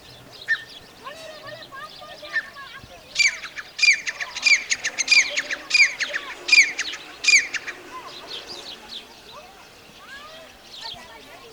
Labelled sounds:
Grey Francolin (Ortygornis pondicerianus)
- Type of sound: song
- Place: Centre for Desert & Ocean (CEDO), India
- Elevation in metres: 110
- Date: 2012-02-20 14:30